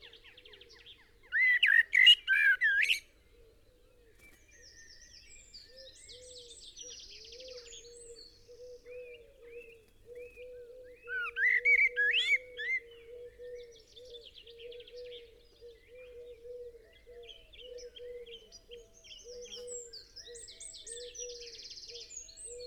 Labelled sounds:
Common Blackbird (Turdus merula)
- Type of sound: song